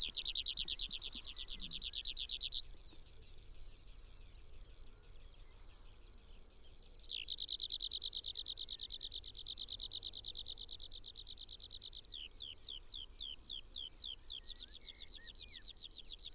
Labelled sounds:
Eurasian Skylark (Alauda arvensis)
- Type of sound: song
- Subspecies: arvensis
- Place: Ryedale District (near Helperthorpe), North Yorkshire, England, United Kingdom
- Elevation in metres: 80
- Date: 2023-06-27 06:33